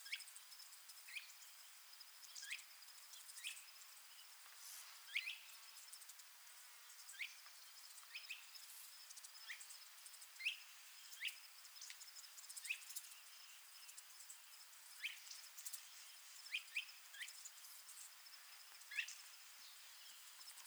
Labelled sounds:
Brown-crested Flycatcher (Myiarchus tyrannulus)
- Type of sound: call